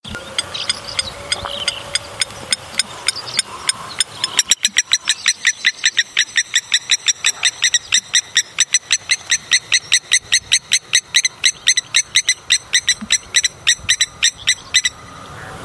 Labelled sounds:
Blacksmith Lapwing (Vanellus armatus)
- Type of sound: flight call
- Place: Grahamstown, Western District, Eastern Cape, South Africa
- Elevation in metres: 600
- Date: 2015-08-16 10:00
- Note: Bird recorded while calling in flight overhead at sewage pans